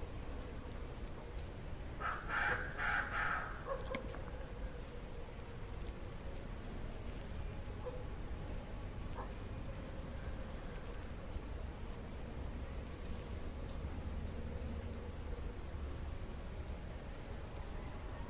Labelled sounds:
Koklass Pheasant (Pucrasia macrolopha)
- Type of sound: call